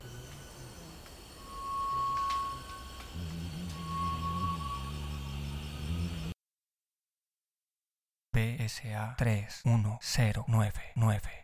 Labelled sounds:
White-throated Tinamou (Tinamus guttatus)
- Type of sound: song
- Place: Reserva Biológica El Zafire, Leticia, Amazonas, Colombia
- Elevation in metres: 150
- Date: 2007-12-04